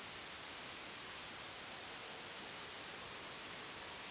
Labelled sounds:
Song Thrush (Turdus philomelos)
- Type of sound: nocturnal flight call
- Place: Urbanização Mato Santo Espírito, Tavira, Faro, Portugal
- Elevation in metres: 30
- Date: 2020-10-25 04:04
- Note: Recorder: Zoom H1n Windscreen: Zoom WSU-1 Editing: Audacity (High-pass filter 3750Hz/6dB, sound normalized to -3dB)